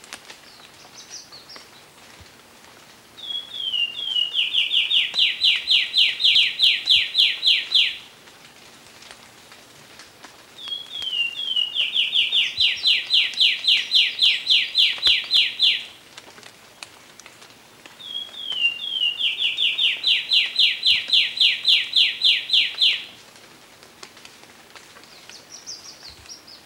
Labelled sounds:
Riverbank Warbler (Myiothlypis rivularis)
- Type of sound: song